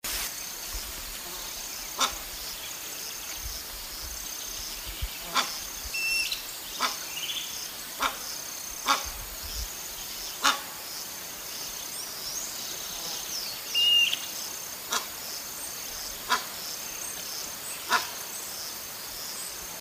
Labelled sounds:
Rufescent Tiger Heron (Tigrisoma lineatum)
- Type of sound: call
- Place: Parque Nacional Chaco, Chaco, Argentina
- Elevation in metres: 80
- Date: 2016-11-21 12:30
- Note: Calling from edge of a road in wet Chaco Quebrachal forest, about 20m away. Amplified and high pass filter with Audacity